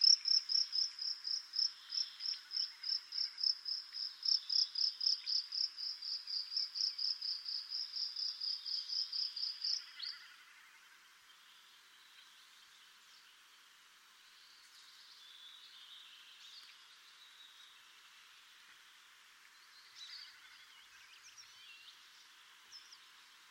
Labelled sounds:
Bluethroat (Luscinia svecica)
- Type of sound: song